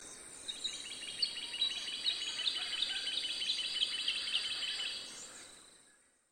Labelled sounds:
Banded Prinia (Prinia bairdii)
- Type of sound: song
- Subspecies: bairdii
- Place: Nyonié, Estuaire, Gabon
- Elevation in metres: 50
- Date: 2019-08-30 07:30
- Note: In rather dense secondary forest. Rapid rythm version